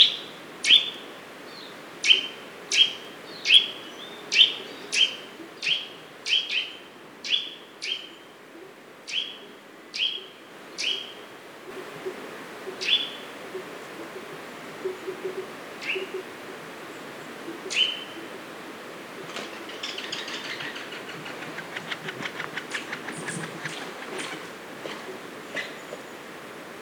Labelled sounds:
Eurasian Nuthatch (Sitta europaea)
- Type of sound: call
- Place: Marsico nuovo, Provincia di Potenza, Basilicata, Italy
- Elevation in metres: 1300
- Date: 2016-02-17 10:00